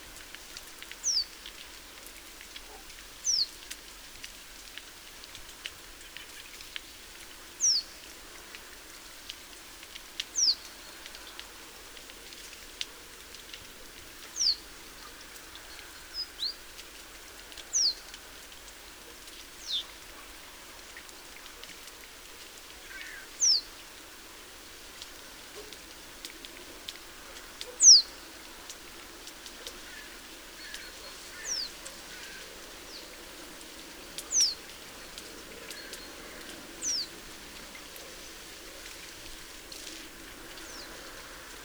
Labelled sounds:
Common Reed Bunting (Emberiza schoeniclus)
- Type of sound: call